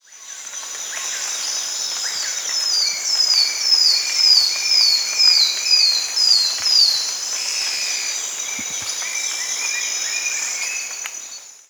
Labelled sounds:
Rufous-bellied Antwren (Isleria guttata)
- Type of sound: song
- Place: Piste du carbet Bonaventure, French Guiana
- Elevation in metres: 110
- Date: 2020-07-22 07:00